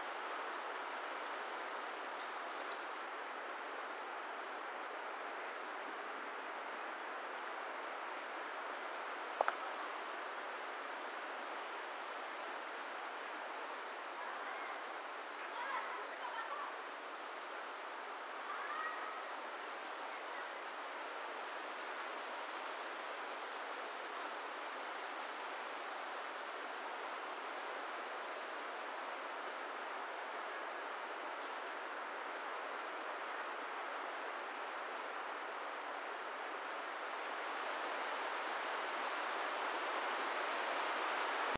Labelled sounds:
Tropical Parula (Setophaga pitiayumi)